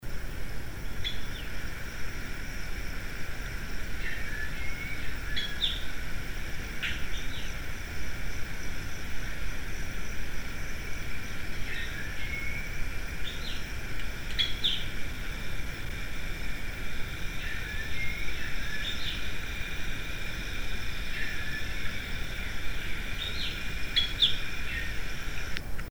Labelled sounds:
Striolated Manakin (Machaeropterus striolatus)
- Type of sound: call
- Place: Estacion La Pradera (parte alta), Municipio Don Matias, Antioquia, Colombia
- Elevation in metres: 1550
- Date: 2000-06-19 10:00